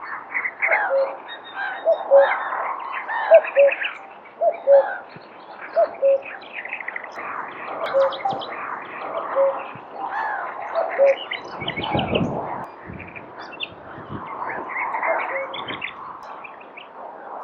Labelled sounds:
Common Cuckoo (Cuculus canorus)
- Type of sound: song
- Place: Vauvert, Gard, Occitanie, France
- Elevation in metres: 0
- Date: 2017-04-29 21:00